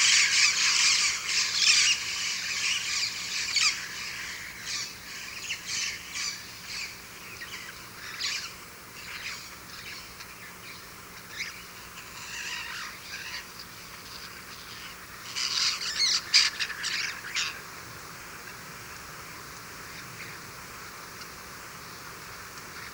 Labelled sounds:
White-capped Parrot (Pionus seniloides)